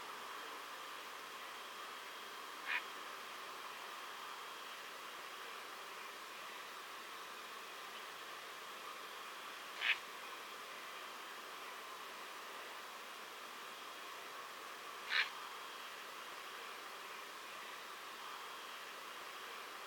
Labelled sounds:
Purple Heron (Ardea purpurea)
- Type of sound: nocturnal flight call
- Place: Plaça Vila VNG - Catalunya, Spain
- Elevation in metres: 20
- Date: 2021-03-25 03:14
- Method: field recording, in the hand